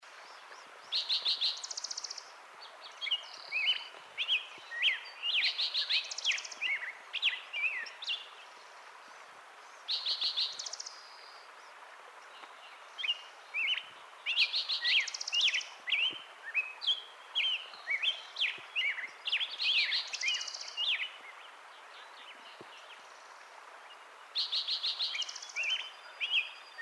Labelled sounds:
Spotted Towhee (Pipilo maculatus)
- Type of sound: song
- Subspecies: montanus
- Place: Hunter Mountain, Death Valley National Park, Inyo County, United States
- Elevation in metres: 2000
- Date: 1998-05-11 08:00